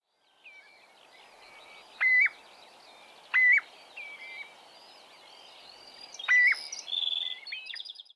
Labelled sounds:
Common Ringed Plover (Charadrius hiaticula)
- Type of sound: call
- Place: Coastal meadows near Põgari-Sassi, Estonia
- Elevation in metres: 0
- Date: 2021-05-16 06:30